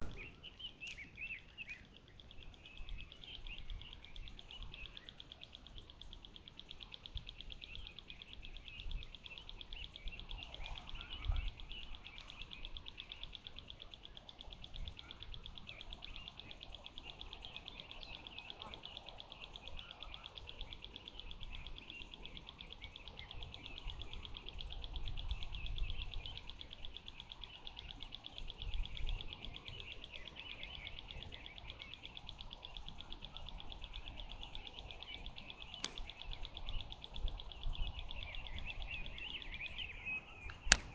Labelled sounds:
Brown Bush Warbler (Locustella luteoventris)
- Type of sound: call
- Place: Bamianshan NR, Chenzhou Shi, Hunan Sheng, China
- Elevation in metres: 1500
- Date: 2018-08-11 15:30